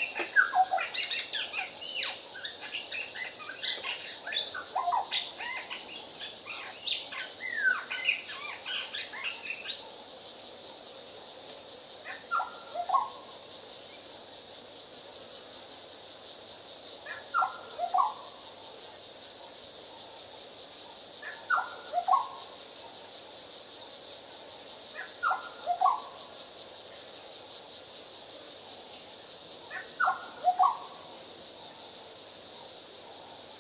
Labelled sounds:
Black-headed Oriole (Oriolus larvatus)
- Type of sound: song